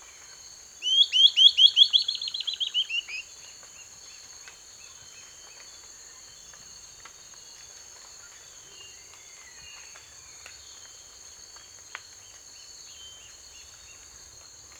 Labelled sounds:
Bicolored Antbird (Gymnopithys bicolor)
- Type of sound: song